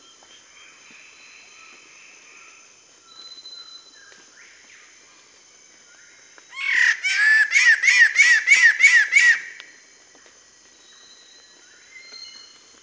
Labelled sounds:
Standardwing (Semioptera wallacii)
- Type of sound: song